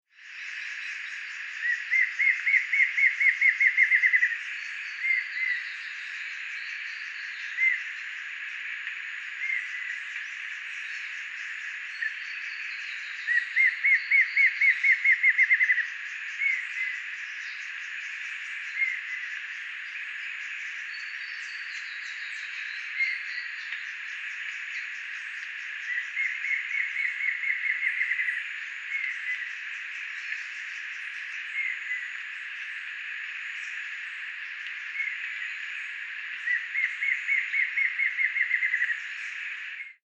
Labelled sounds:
Streak-crowned Antvireo (Dysithamnus striaticeps)
- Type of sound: song and call
- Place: Braulio Carrillo NP, Quebrada Gonzalez HQ, Las Palmas trail, Heredia, Costa Rica
- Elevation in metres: 500
- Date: 2010-03-15 10:00
- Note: (Background: Dull-mantled Antbird)